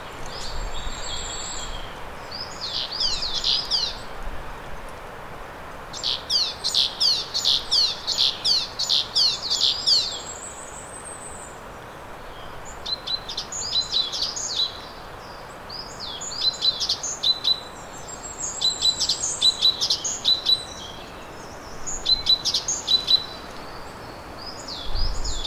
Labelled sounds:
Great Tit (Parus major)
- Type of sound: song
- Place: Gmina Krasiczyn, przemyski, Województwo podkarpackie, Poland
- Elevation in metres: 440
- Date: 2017-04-30 09:00